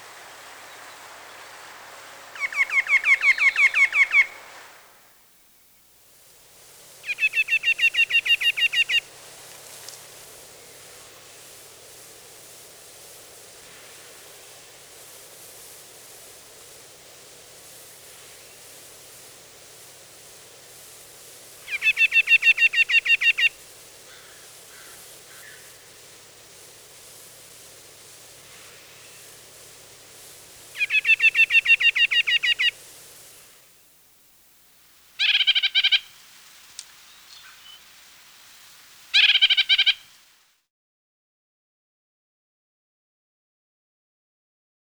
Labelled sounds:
White-breasted Nuthatch (Sitta carolinensis)
- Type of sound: song